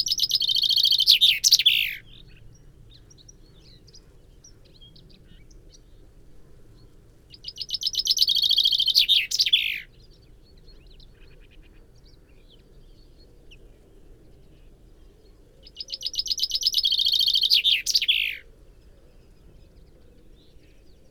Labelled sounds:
Common Chaffinch (Fringilla coelebs)
- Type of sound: song